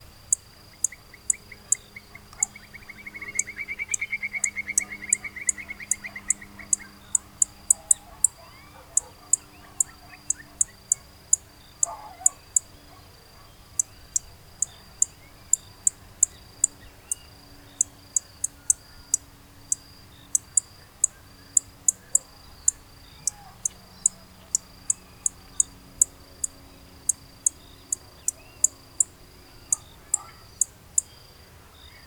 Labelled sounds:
Grassland Sparrow (Ammodramus humeralis)
- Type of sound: call
- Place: Boituva, São Paulo, Brazil
- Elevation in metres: 550
- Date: 2019-09-06 18:00